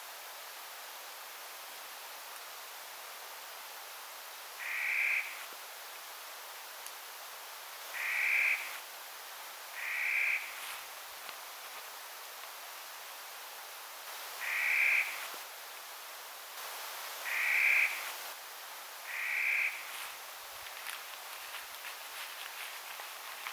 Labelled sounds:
Clark's Nutcracker (Nucifraga columbiana)
- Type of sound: call
- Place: Banff National Park, Improvement District No. 9, Alberta, Canada
- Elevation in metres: 2000
- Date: 2021-09-07 11:00